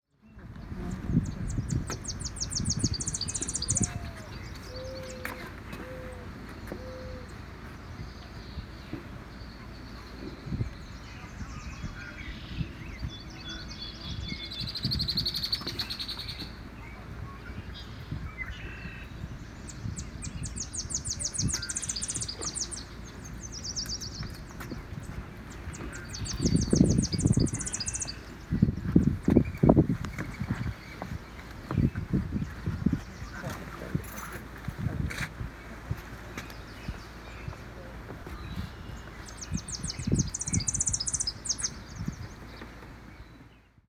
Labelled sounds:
Tennessee Warbler (Leiothlypis peregrina)
- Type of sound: song
- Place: Magee Marsh - boardwalk, Lucas County, Ohio, United States
- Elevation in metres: 170
- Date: 2019-05-14 14:58